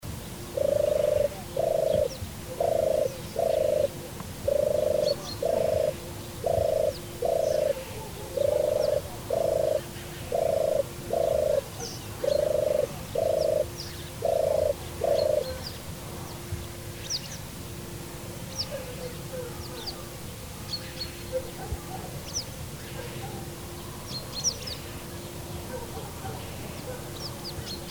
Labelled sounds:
European Turtle Dove (Streptopelia turtur)
- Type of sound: song and nuptial flight
- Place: Nalliers, Pays de la Loire, France
- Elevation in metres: 2
- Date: 2011-07-30 07:30
- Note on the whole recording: After song from perch flight with wingflap, then spiral down